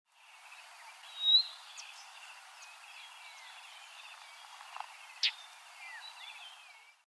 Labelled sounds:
Western Black-headed Batis (Batis erlangeri)
- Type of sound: call
- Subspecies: erlangeri
- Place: Gembe Hills, Kenya
- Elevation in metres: 1350
- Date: 2017-11-27 10:00